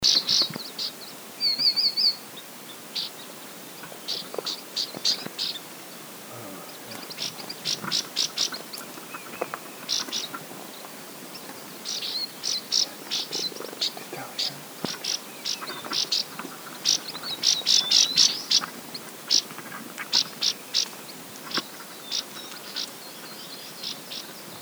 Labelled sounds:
Grey-hooded Parrotbill (Sinosuthora zappeyi)
- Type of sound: call, song
- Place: Longcanggou, Yingjing, Sichuan, China
- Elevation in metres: 2300
- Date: 2014-05-30 16:20
- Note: Only one song phrase on this cut